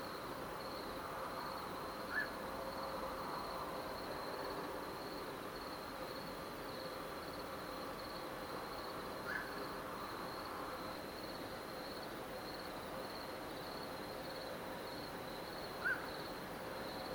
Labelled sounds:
Black-crowned Night Heron (Nycticorax nycticorax)
- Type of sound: nocturnal flight call
- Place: Saint-Rambert-d'Albon, Drôme, Auvergne-Rhône-Alpes, France
- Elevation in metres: 160
- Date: 2020-05-02 02:20